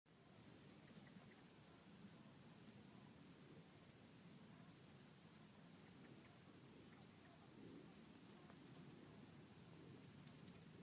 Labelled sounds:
Dunnock (Prunella modularis)
- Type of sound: alarm call, call
- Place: Swale District, Kent, England, United Kingdom
- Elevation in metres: 0
- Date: 2016-12-15 16:00
- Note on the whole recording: Multiple Dunnocks calling to one another from cover. This call is common among startled or migratory restless birds. Blackbird and Robin calls suggest they are all alarming